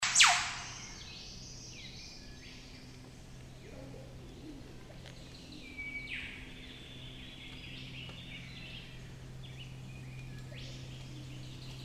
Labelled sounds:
Eastern Whipbird (Psophodes olivaceus)
- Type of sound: call
- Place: Wongabel, Tablelands Regional, Queensland, Australia
- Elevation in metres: 800
- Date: 2010-10-06 09:30